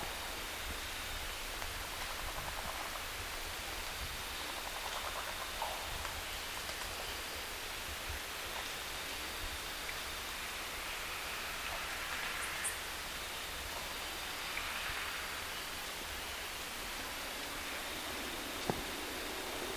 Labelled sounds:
Cinnabar Boobook (Ninox ios)
- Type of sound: call